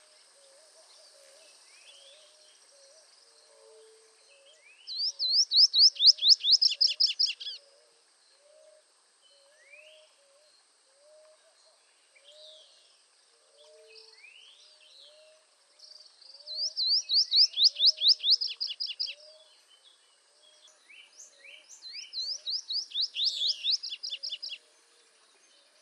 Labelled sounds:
Cinnamon-rumped Seedeater (Sporophila torqueola)
- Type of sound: song